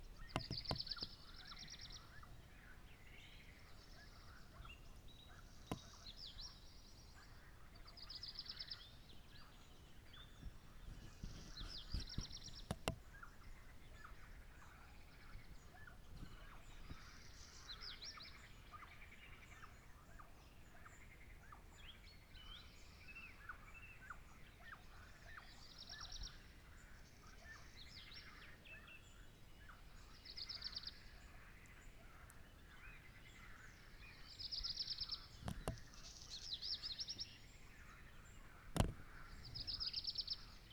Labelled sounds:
Black Redstart (Phoenicurus ochruros)
- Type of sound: song
- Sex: male
- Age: adult
- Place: Gmina Kościan (near Wyskoć), Powiat kościański, Wielkopolskie, Poland
- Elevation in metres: 80
- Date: 2020-06-26 03:15
- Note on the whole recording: Small village (linear settlement type) in farmland. Recorder Zoom H1N. No edit